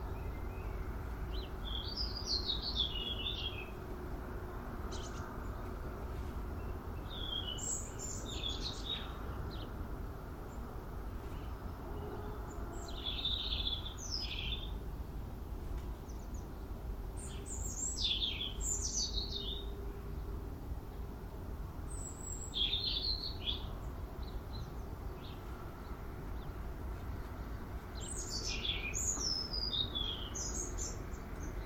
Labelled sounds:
European Robin (Erithacus rubecula)